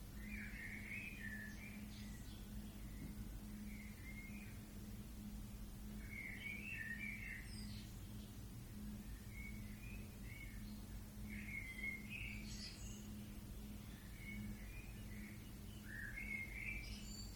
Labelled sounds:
Common Blackbird (Turdus merula)
- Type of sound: song